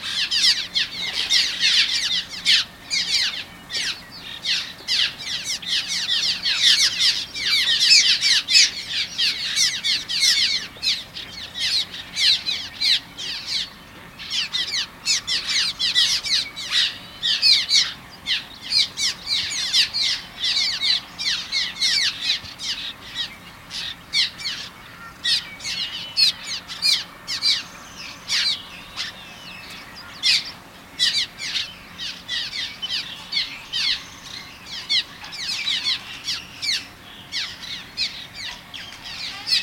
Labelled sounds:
American Cliff Swallow (Petrochelidon pyrrhonota)
- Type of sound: call
- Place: Grizzly Island Wildlife Area, Solano County, California, United States
- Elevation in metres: 0
- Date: 2017-03-11 07:00